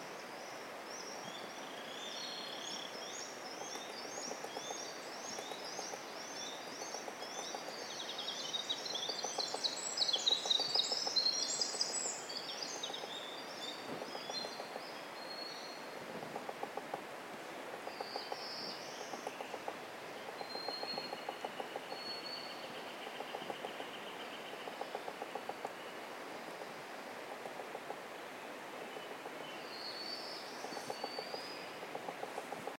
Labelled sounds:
Winter Wren (Troglodytes hiemalis)
- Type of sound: song
- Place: Caroline (near Brooktondale), Tompkins County, New York, United States
- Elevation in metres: 380
- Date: 2020-05-02 08:30